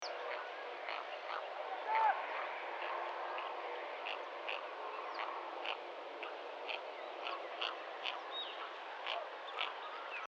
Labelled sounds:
Eastern Cattle Egret (Bubulcus coromandus)
- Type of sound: flight call
- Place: Belgaum, Belgaum, Karnataka, India
- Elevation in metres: 750
- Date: 2013-03-03 07:54
- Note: Habitat:farm land Bird was flying overhead when recorded